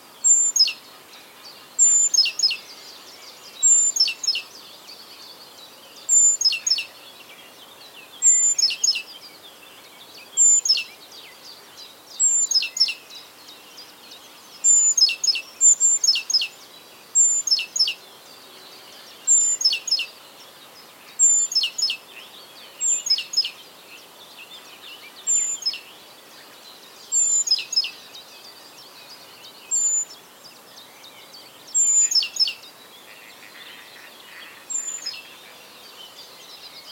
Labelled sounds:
Great Tit (Parus major)
- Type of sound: subsong